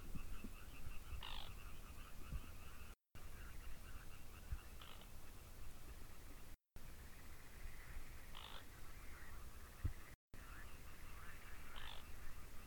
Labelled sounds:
Baillon's Crake (Zapornia pusilla)
- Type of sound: call